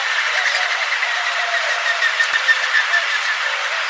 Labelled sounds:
Mourning Dove (Zenaida macroura)
- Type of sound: wing noise in flight
- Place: Cornfield Nature Trail, Cibola National Wildlife Refuge, La Paz County, Arizona, United States
- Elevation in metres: 70
- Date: 2015-05-17 06:00